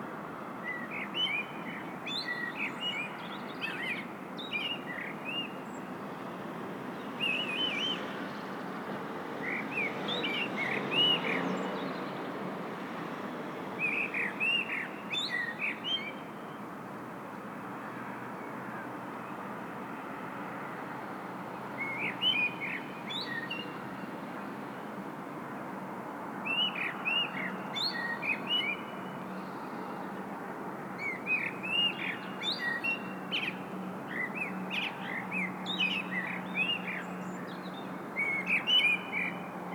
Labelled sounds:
Common Blackbird (Turdus merula)